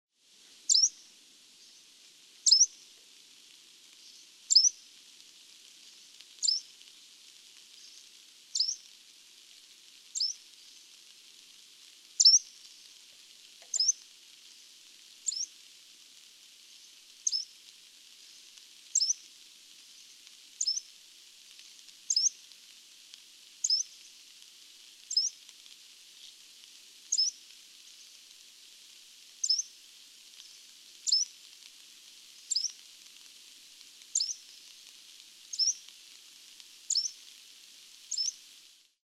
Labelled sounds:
Sichuan Leaf Warbler (Phylloscopus forresti)
- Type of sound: call
- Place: Bei Zha Forest Reserve, Nangqian, Qinghai, China
- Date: 2019-07-14 15:00